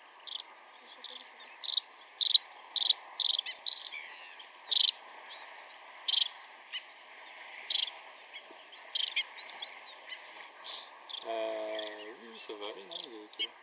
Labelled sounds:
Temminck's Stint (Calidris temminckii)
- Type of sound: flight call
- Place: Saint-Laurent-d'Aigouze, Gard, Occitanie, France
- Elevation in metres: 0
- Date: 2017-08-05 07:00